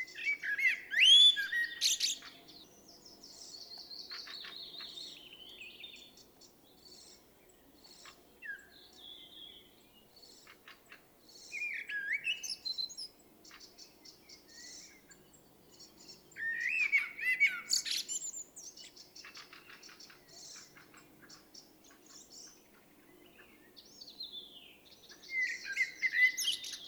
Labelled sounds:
Common Blackbird (Turdus merula)
- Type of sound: song